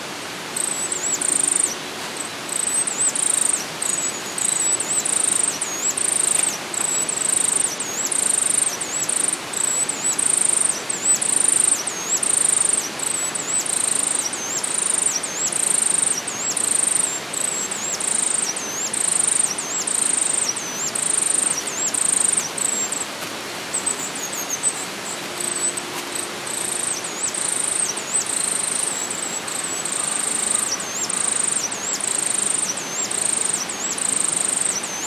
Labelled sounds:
Coal Tit (Periparus ater)
- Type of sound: call
- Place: Tobel, Schlins, Vorarlberg, Austria
- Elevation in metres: 550
- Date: 2021-02-18 08:00
- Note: buzzing calls, recording with Smart Phone, near a torrent in a wooded gully, similar to XC609661, according to Cedric Mroczko a courtship call